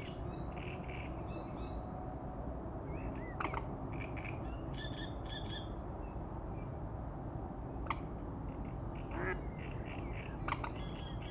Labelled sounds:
Common Moorhen (Gallinula chloropus)
- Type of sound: call